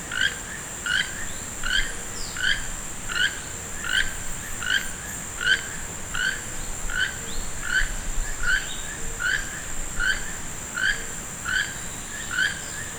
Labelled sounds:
Keel-billed Toucan (Ramphastos sulfuratus)
- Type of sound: song